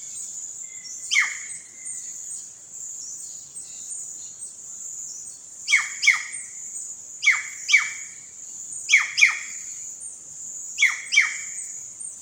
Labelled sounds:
Black-chested Jay (Cyanocorax affinis)
- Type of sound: song